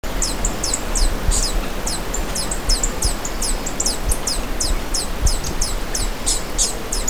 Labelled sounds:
Scale-throated Hermit (Phaethornis eurynome)
- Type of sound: call
- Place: PROCOSARA, PN San Rafael, Paraguay
- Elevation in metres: 300
- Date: 2007-03-24